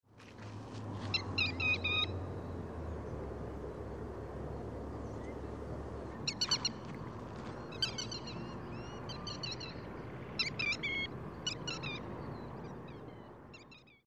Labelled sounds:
Banded Lapwing (Vanellus tricolor)
- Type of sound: call
- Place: Golf Course, Exmouth, Western Australia, Australia
- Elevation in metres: 0
- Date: 2012-05-22 07:10
- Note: Two individuals flying over golf course. Recording equipment: Telinga Pro 7 Stereo Dat mic, sound devices 702